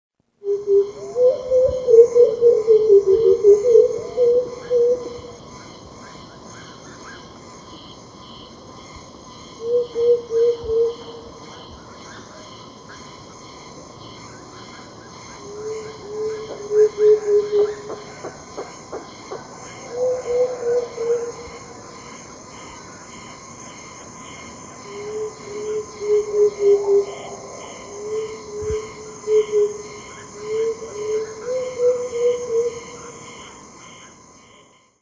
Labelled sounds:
Bay Coucal (Centropus celebensis)
- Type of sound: song
- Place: Tambun, Dumoga Bone National Park, Sulawesi, Indonesia
- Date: 1999-09-23